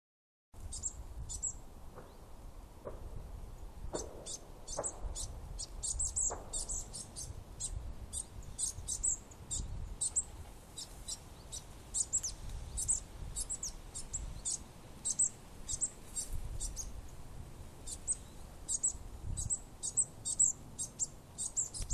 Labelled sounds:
Marsh Tit (Poecile palustris)
- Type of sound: female 'begging' call
- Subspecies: dresseri
- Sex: female
- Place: Monks Wood, Cambridgeshire, England, United Kingdom
- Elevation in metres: 20
- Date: 2012-04-15
- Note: Female 'begging' call (soliciting food from the male), given during the laying and incubation period. This call is very similar to the fledgling begging call